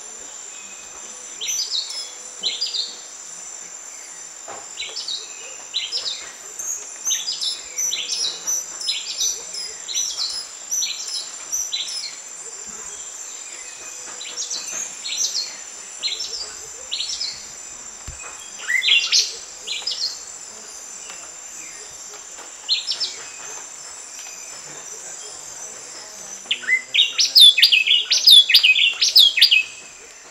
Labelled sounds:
Riverside Wren (Cantorchilus semibadius)